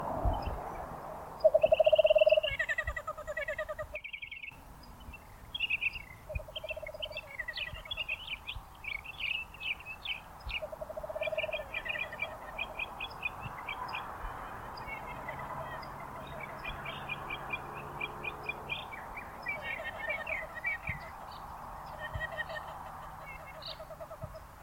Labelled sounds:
Lesser Nighthawk (Chordeiles acutipennis)
- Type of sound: flight call
- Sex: female, male
- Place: Esparto, Yolo County, California, United States
- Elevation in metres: 60
- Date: 2018-07-06 20:30